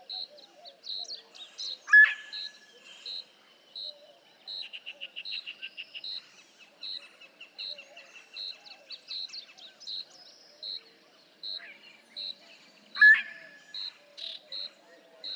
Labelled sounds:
Elegant Quail (Callipepla douglasii)